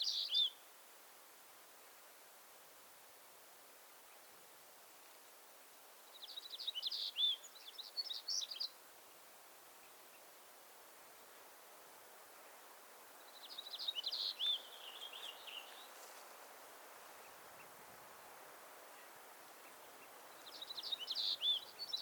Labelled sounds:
Black-throated Grey Warbler (Setophaga nigrescens)
- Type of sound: song